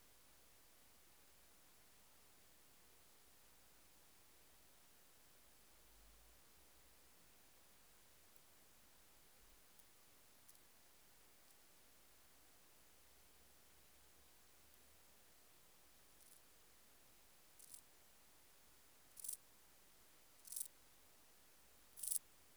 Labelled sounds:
Common Straw Grasshopper (Euchorthippus declivus)
- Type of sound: calling song